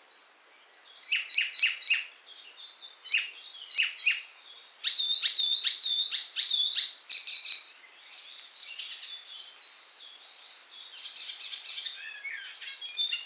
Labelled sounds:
Icterine Warbler (Hippolais icterina)